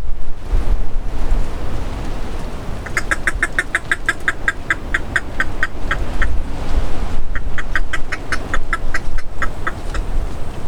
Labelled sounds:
Green Heron (Butorides virescens)
- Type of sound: call